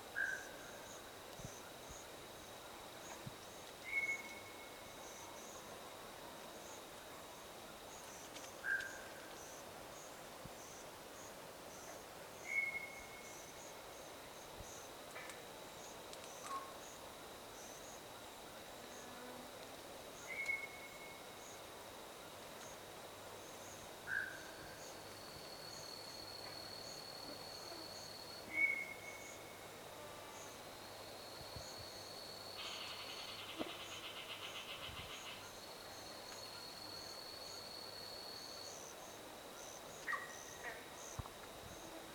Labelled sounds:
Yellow-breasted Chat (Icteria virens)
- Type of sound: call